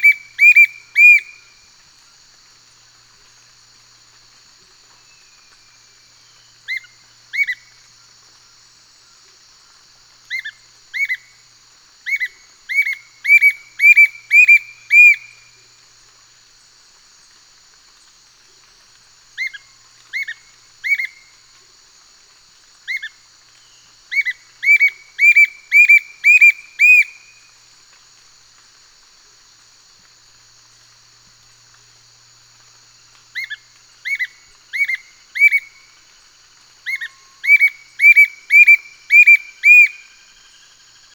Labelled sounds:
Bright-rumped Attila (Attila spadiceus)
- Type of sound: song